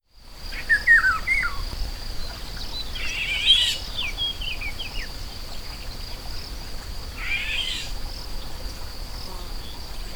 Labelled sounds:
Eurasian Golden Oriole (Oriolus oriolus)
- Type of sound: call, song
- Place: San Marco dei Cavoti, Provincia di Benevento, Campania, Italy
- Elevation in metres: 700
- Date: 2017-05-12 08:00